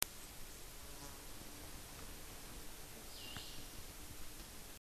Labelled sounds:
Dusky Piha (Lipaugus fuscocinereus)
- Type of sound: song
- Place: Alto Cantagallos, San Vicente, Yariguies, Santander, 06°49N, 73°22, Colombia
- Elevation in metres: 2400
- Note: Distant bird